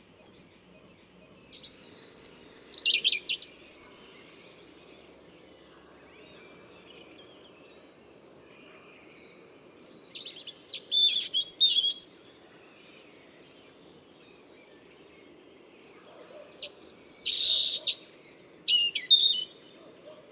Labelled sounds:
European Robin (Erithacus rubecula)
- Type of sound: song
- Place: Penderi, Valles pagasts, Latvia
- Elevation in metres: 40
- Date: 2006-04-10 06:03